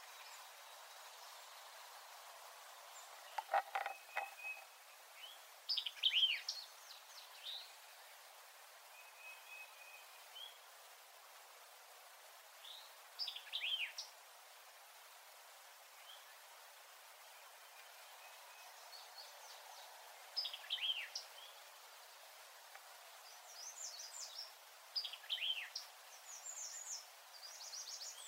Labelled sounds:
White-eyed Vireo (Vireo griseus)
- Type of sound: song